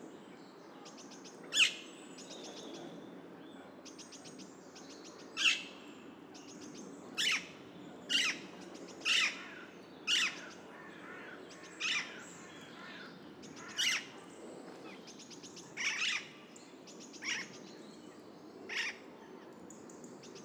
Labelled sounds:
Rose-ringed Parakeet (Psittacula krameri)
- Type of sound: call
- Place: West Park, Wolverhampton, United Kingdom
- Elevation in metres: 130
- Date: 2024-02-18 09:18